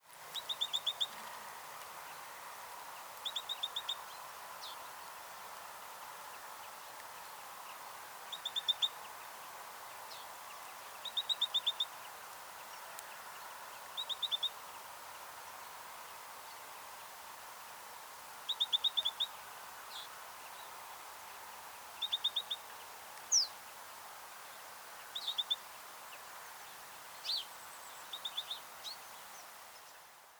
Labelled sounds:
Great Tit (Parus major)
- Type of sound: call
- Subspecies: major
- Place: Crozet, Ain, France
- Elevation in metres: 550
- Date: 2014-01-06 09:00
- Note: Pretty unusual song/call - never heard this before around here. Two birds together, but only one (a male?) was calling